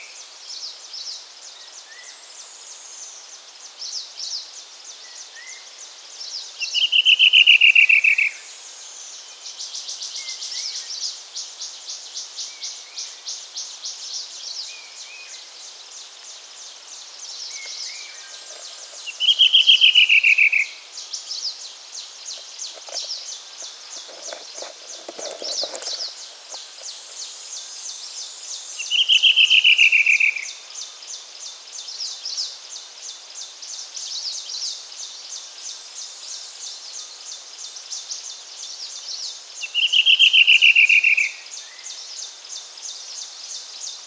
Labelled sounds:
Red-flanked Bluetail (Tarsiger cyanurus)
- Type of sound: song